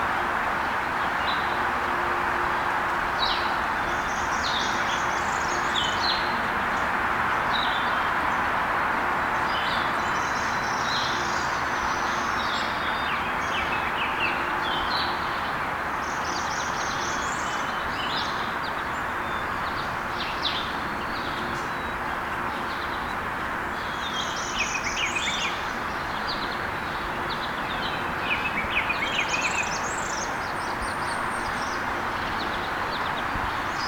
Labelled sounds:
Northern Parula (Setophaga americana)
- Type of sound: song